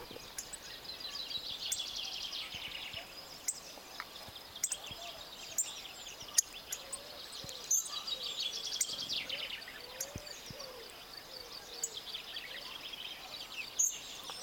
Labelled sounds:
Hawfinch (Coccothraustes coccothraustes)
- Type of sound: call
- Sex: female, male
- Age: adult
- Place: Ronda (Los Prados), Málaga, Andalucía, Spain
- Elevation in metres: 750
- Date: 2021-04-11 10:00
- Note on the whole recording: Grupo de varios individuos